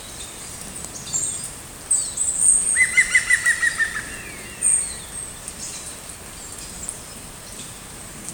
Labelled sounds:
European Green Woodpecker (Picus viridis)
- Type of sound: call
- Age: adult
- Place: Arrondissement de Philippeville (near Viroinval), Namur, Région Wallonne, Belgium
- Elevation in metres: 160
- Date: 2023-10-22 08:30